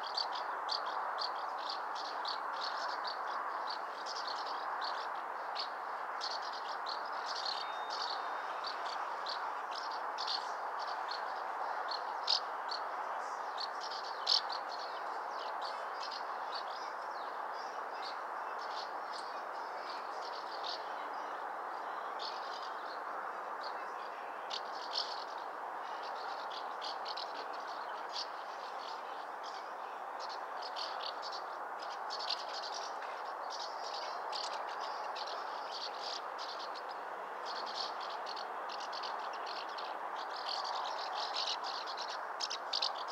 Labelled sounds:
Common House Martin (Delichon urbicum)
- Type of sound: flight call